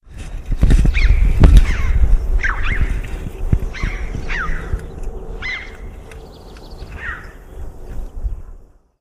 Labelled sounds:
Red-billed Chough (Pyrrhocorax pyrrhocorax)
- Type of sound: call
- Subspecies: centralis
- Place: Haixi, Qinghai, China
- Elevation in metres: 3300
- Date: 2013-06-15 09:30